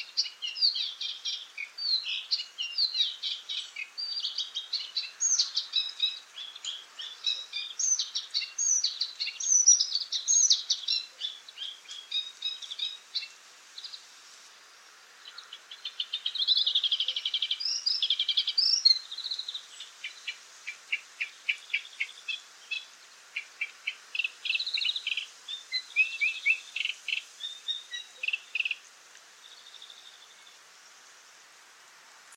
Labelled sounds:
Eurasian Reed Warbler (Acrocephalus scirpaceus)
- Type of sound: song